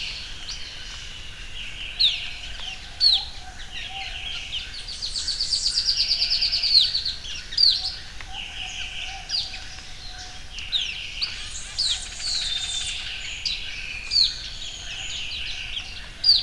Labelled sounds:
Dot-winged Antwren (Microrhopias quixensis)